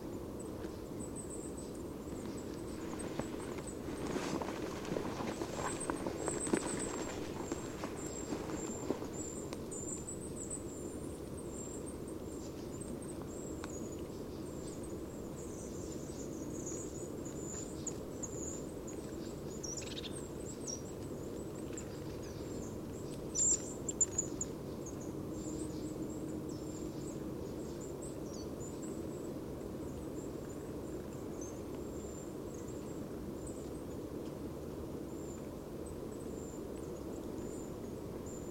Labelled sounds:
Common Firecrest (Regulus ignicapilla)
- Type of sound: call